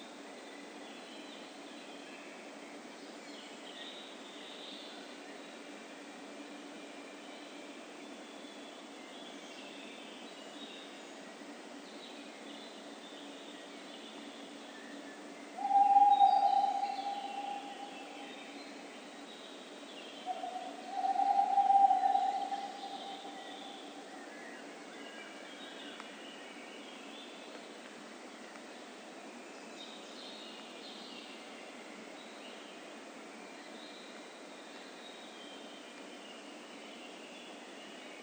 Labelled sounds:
Tawny Owl (Strix aluco)
- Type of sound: song